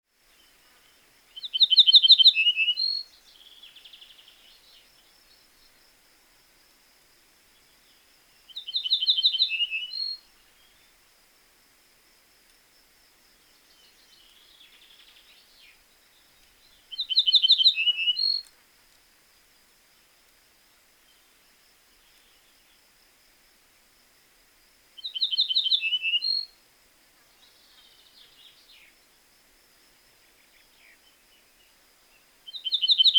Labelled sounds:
Ortolan Bunting (Emberiza hortulana)
- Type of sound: song
- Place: El Barco de Ávila - Piedrahíta (Alto Tormes y Valle del Corneja) (near Hoyos del Espino), Ávila, Castilla y León, Spain
- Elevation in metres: 1600
- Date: 2017-05-01 09:00